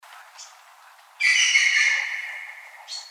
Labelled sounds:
European Green Woodpecker (Picus viridis)
- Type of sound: alarm call
- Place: Augsburg, Haunstetten-Ost, Siebentischwald, Germany
- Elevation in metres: 500
- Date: 2015-10-17 11:00
- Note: -in mixed forest-